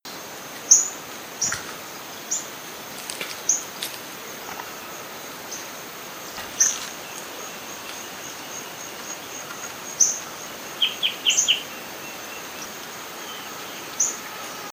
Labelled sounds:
Whiskered Myiobius (Myiobius barbatus)
- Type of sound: call
- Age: adult
- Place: Itapoá, Santa Catarina, Brazil
- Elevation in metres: 20
- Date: 2020-02-14 10:54